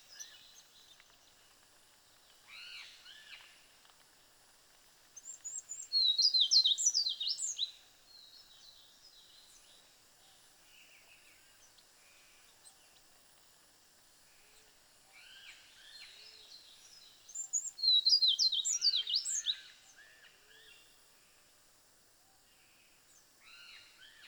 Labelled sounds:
Black-crowned White-eye (Zosterops atrifrons)
- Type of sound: call, song
- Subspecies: subatrifrons
- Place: Kokolomboi, Peleng - above village, Indonesia
- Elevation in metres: 900
- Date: 2019-12-30 11:30
- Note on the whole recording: Songs and calls from the same bird as in XC524639 in response to playback